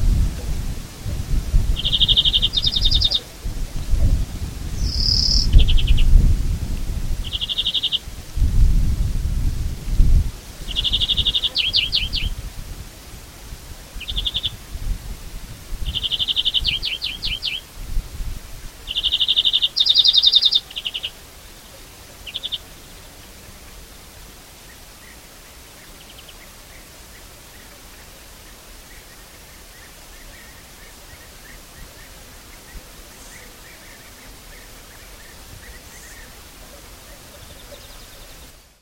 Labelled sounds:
European Greenfinch (Chloris chloris)
- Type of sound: song